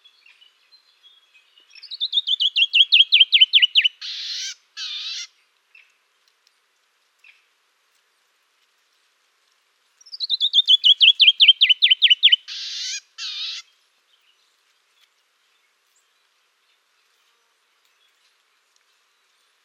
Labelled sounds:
Canyon Wren (Catherpes mexicanus)